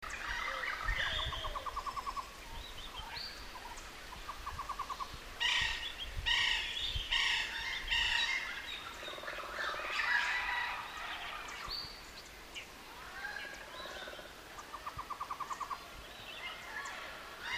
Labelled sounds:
West Indian Woodpecker (Melanerpes superciliaris)
- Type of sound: call, drumming
- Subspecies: superciliaris
- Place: Finca La Belen, Camaguey, Cuba
- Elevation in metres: 300
- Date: 2013-03-17 07:25